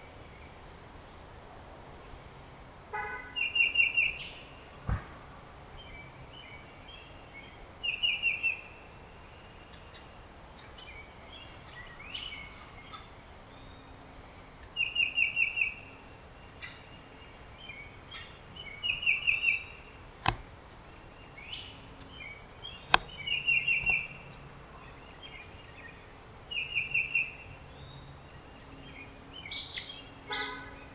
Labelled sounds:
Acadian Flycatcher (Empidonax virescens)
- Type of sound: song